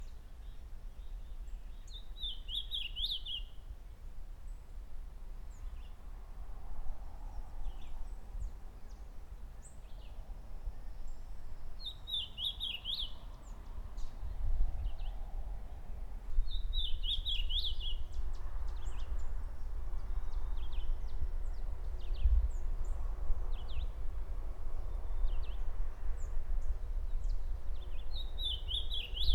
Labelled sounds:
Ultramarine Grosbeak (Cyanoloxia brissonii)
- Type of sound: song
- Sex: male
- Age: adult
- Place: Nanuque, Minas Gerais, Brazil
- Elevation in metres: 140
- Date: 2019-04-19 08:00
- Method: in the hand